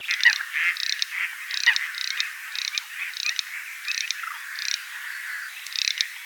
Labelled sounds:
Garganey (Spatula querquedula)
- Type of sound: call
- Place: Vauvert, Gard, Occitanie, France
- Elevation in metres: 0
- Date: 2017-03-21 05:00